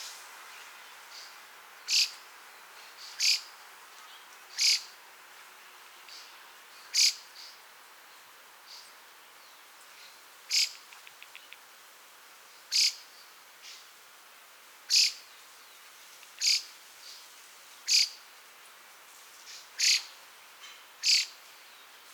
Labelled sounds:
Austral Thrush (Turdus falcklandii)
- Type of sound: alarm call